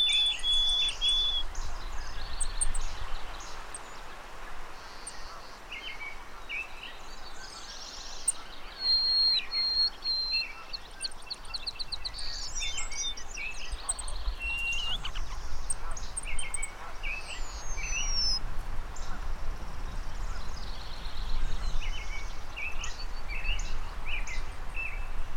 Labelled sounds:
Harris's Sparrow (Zonotrichia querula)